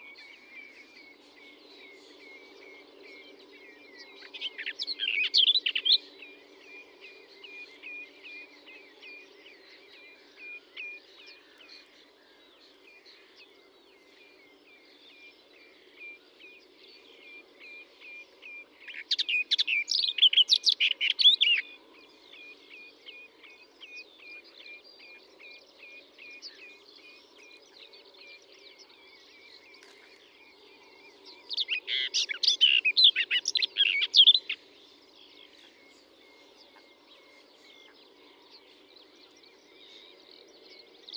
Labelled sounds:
Barred Warbler (Curruca nisoria)